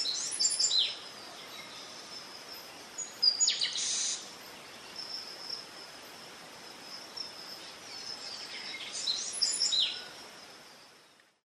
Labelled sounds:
Peruvian Meadowlark (Leistes bellicosus)